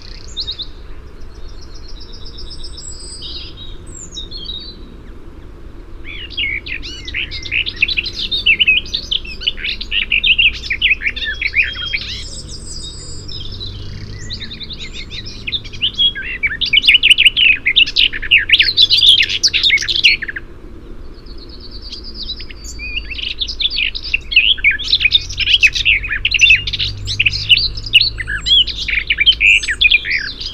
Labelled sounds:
Garden Warbler (Sylvia borin)
- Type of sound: song